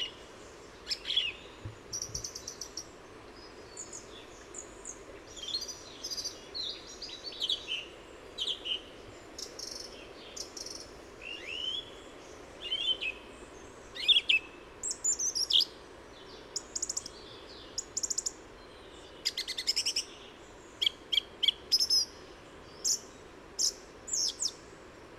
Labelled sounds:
Song Thrush (Turdus philomelos)
- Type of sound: Song at dusk